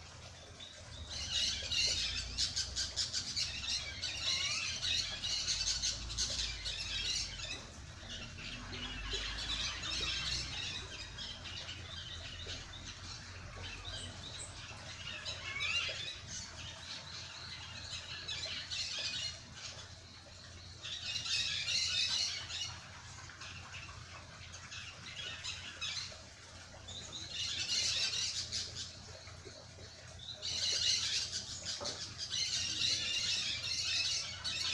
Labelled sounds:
Orange-chinned Parakeet (Brotogeris jugularis)
- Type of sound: song